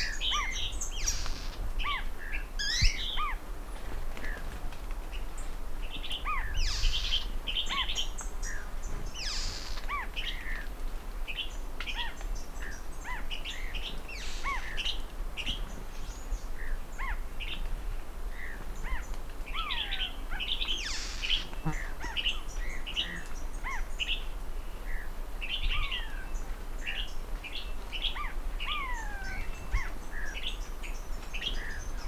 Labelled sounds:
Jet Manakin (Chloropipo unicolor)
- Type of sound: call